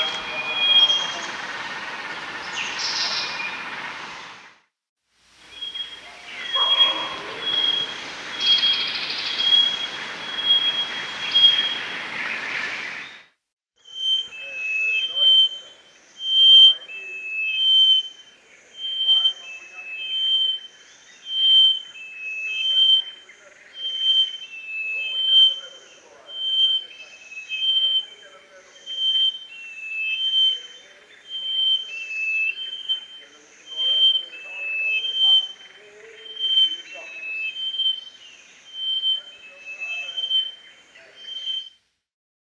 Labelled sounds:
Black-faced Rufous Warbler (Bathmocercus rufus)
- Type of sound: song